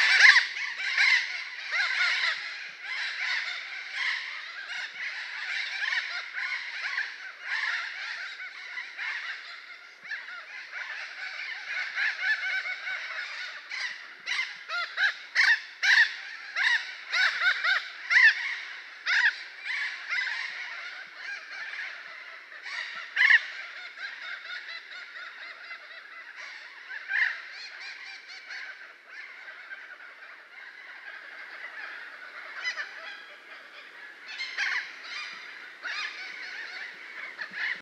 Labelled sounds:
Thick-billed Parrot (Rhynchopsitta pachyrhyncha)
- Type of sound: call